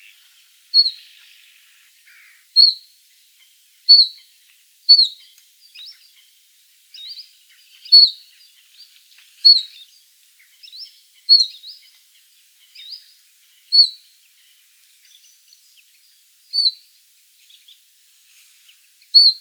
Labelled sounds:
Common Chiffchaff (Phylloscopus collybita)
- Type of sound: call
- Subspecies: tristis
- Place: Vauvert, Gard, Occitanie, France
- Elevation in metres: 0
- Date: 2017-03-04 18:00